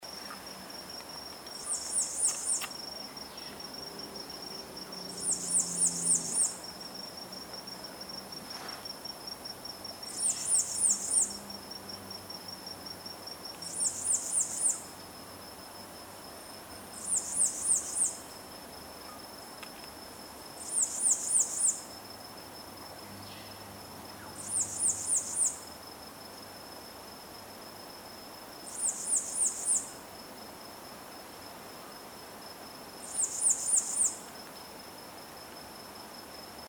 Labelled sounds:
Bananaquit (Coereba flaveola)
- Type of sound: song
- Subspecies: minima
- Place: Brisas, Colombia
- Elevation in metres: 1400
- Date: 2021-01-13 14:30